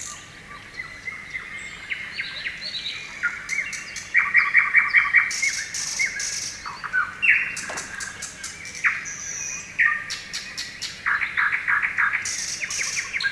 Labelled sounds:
Thrush Nightingale (Luscinia luscinia)
- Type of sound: song